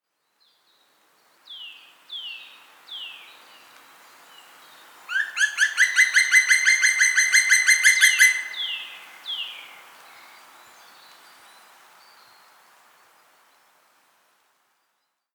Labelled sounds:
Black Woodpecker (Dryocopus martius)
- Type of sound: call, song
- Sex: male
- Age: adult
- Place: Staatsbosbeheer Ugchelen-Hoenderloo (near Ugchelen), Apeldoorn, Gelderland, Netherlands
- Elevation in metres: 90
- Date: 2022-03-28 09:18